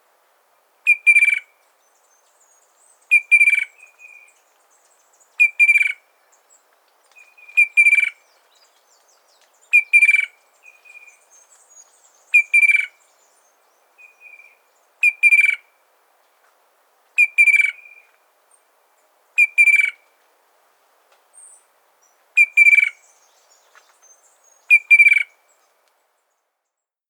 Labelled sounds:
Equatorial Antpitta (Grallaria saturata)
- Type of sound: song
- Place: Boquerón de la Línea, Límite Quindío - Tolima, Colombia
- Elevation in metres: 3500
- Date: 2020-08-08 13:30